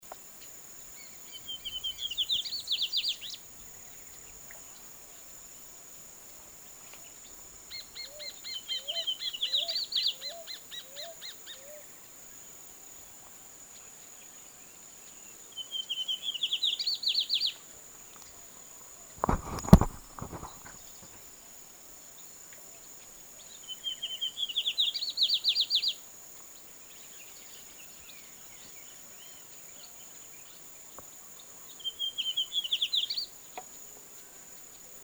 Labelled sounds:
Lined Seedeater (Sporophila lineola)
- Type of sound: song
- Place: Estancia Pajaro Blanco, Alejandra, San Javier, Santa Fe, Argentina
- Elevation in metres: 70
- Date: 2010-03-21 13:00